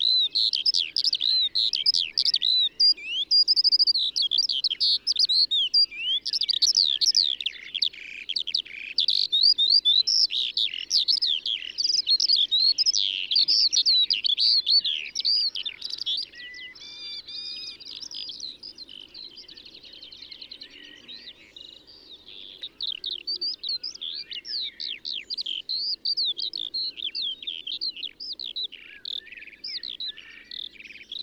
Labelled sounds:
Eurasian Skylark (Alauda arvensis)
- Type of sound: song